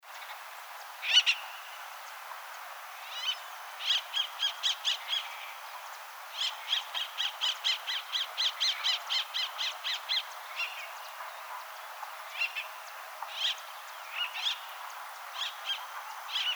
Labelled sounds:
Roadside Hawk (Rupornis magnirostris)
- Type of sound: flight call
- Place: La Paz, Departamento de La Paz, Honduras
- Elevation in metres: 600
- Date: 2019-12-31 09:00
- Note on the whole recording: Observados y grabados en la laguna de oxidación de La Paz con Olympus LS P4